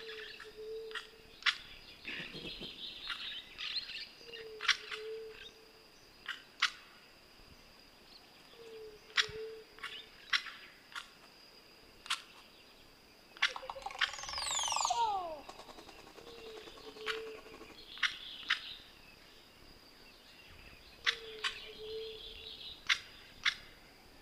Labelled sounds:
Crested Oropendola (Psarocolius decumanus)